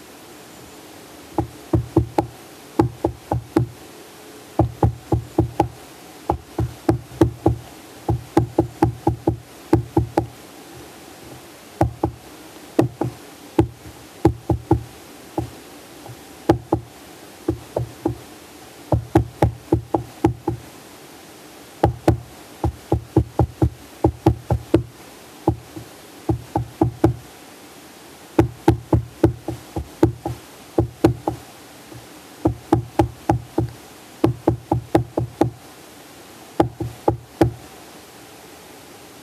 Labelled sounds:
Black Woodpecker (Dryocopus martius)
- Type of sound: drumming